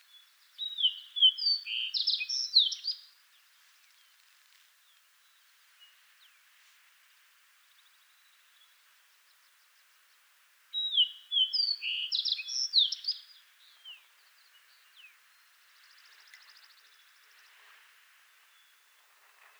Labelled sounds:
Slate-colored Fox Sparrow (Passerella schistacea)
- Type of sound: song